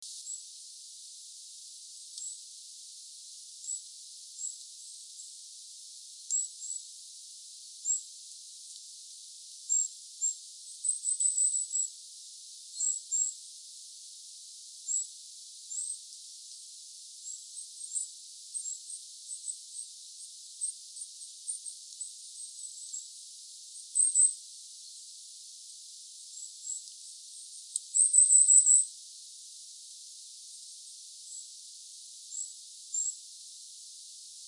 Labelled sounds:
Goldcrest (Regulus regulus)
- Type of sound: call
- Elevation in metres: 500
- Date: 2016-10-28 09:30